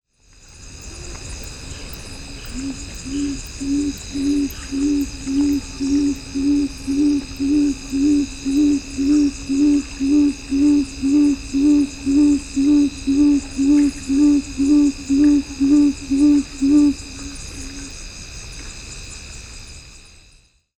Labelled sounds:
Tawny Frogmouth (Podargus strigoides)
- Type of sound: song
- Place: Nuga Nuga National Park, Queensland, Australia
- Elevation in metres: 280
- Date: 2022-01-30 04:00